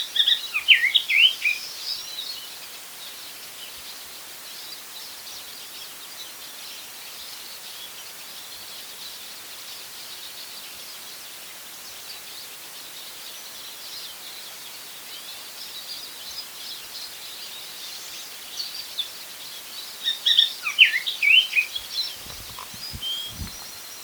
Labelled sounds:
Bullock's Oriole (Icterus bullockii)